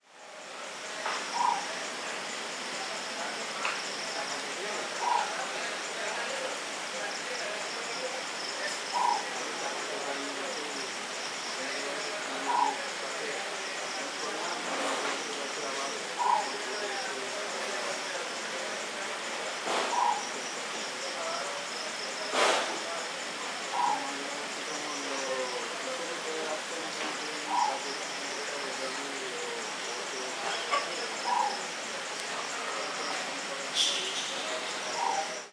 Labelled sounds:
Oriental Scops Owl (Otus sunia)
- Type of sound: song
- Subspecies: modestus
- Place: South Andaman, Andaman and Nicobar Islands, India
- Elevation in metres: 10
- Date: 2022-12-17 20:00